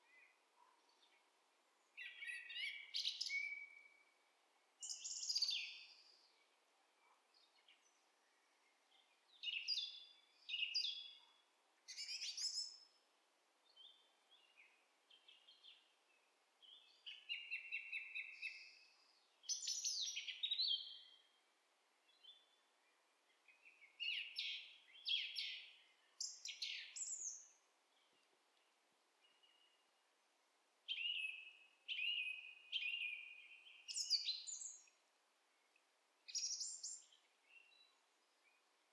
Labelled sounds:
Song Thrush (Turdus philomelos)
- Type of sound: song